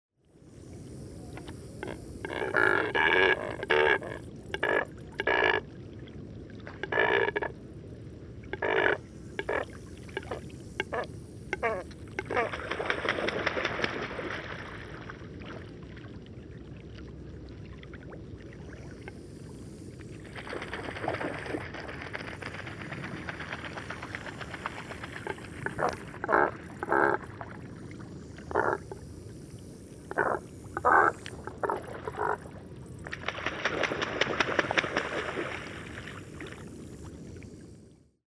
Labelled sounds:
Double-crested Cormorant (Nannopterum auritum)
- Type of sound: call, splashing
- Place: Biolab Road, Canaveral National Seashore, Brevard County, Florida, United States
- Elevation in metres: 0
- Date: 2013-08-06 11:37
- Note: one Double-crested Cormorant splashing near others perched on posts over water. not sure which bird called